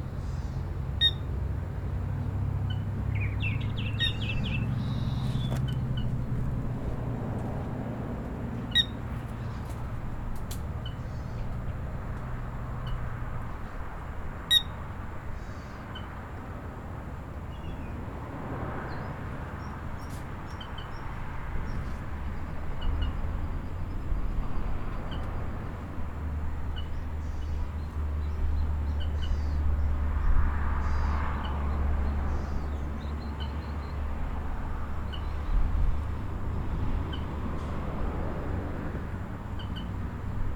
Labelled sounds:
Sora (Porzana carolina)